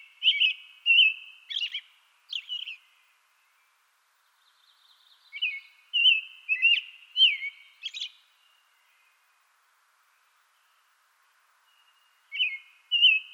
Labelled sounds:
American Robin (Turdus migratorius)
- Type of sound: song